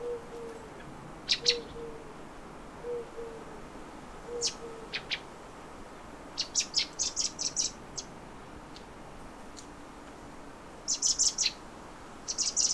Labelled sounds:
Common Blackbird (Turdus merula)